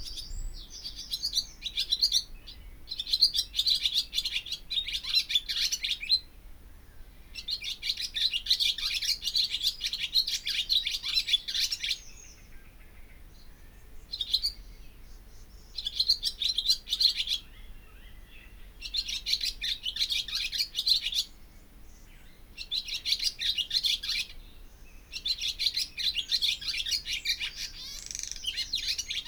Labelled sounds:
Barn Swallow (Hirundo rustica)
- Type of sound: song